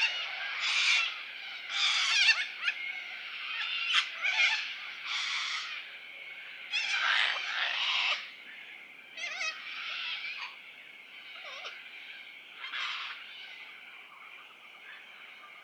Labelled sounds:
Little Corella (Cacatua sanguinea)